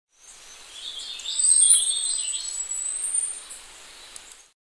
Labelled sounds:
Golden-breasted Fruiteater (Pipreola aureopectus)
- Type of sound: call
- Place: Macarao NP, SW entrance, Miranda, Venezuela
- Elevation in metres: 1400
- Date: 1996-06-29 08:30
- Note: ID certainty 100%. (Archiv. tape 45 side A track 8 seq. A)